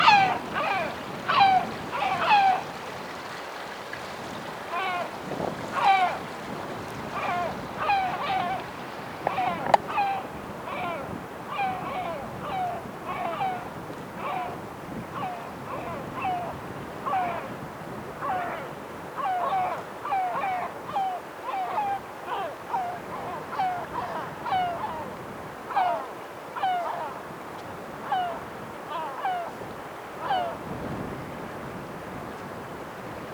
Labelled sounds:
Great Black-backed Gull (Larus marinus)
- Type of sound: flight call
- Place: Garður, Southern Peninsula Region, Iceland
- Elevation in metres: 0
- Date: 2018-08-18 10:30